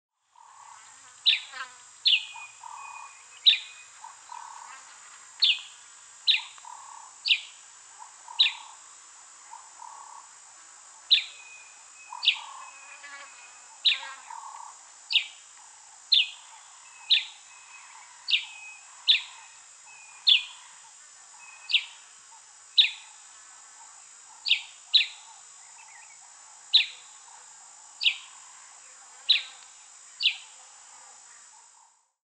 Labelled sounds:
Southern Grey-headed Sparrow (Passer diffusus)